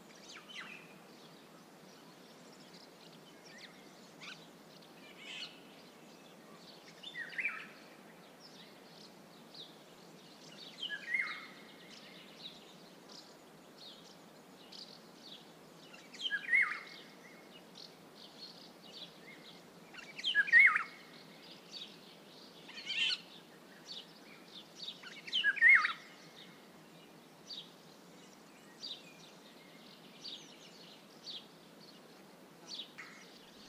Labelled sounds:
Eurasian Golden Oriole (Oriolus oriolus)